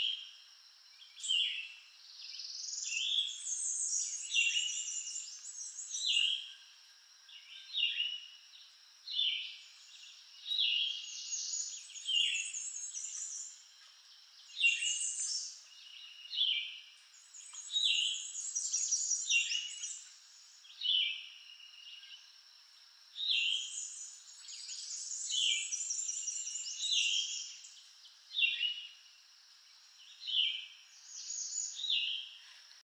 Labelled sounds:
Yellow-throated Vireo (Vireo flavifrons)
- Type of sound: song